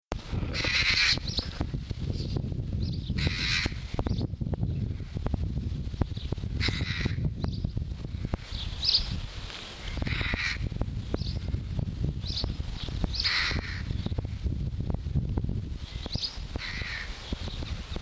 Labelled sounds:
Western Jackdaw (Coloeus monedula)
- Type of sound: call
- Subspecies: spermologus
- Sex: female, male
- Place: Lagunas de Villafáfila (near Otero de Sariegos), Zamora, Castile and León, Spain
- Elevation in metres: 700
- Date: 2013-06-27 10:30
- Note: Adults perched on a roof in front of the tower which shelters their nests. They are calling before to approach the nest-site